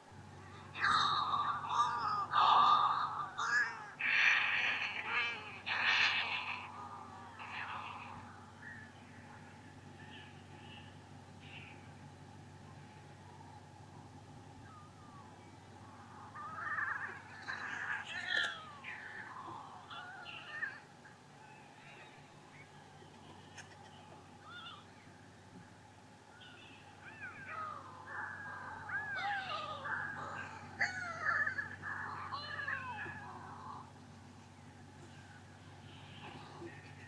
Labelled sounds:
Balearic Shearwater (Puffinus mauretanicus)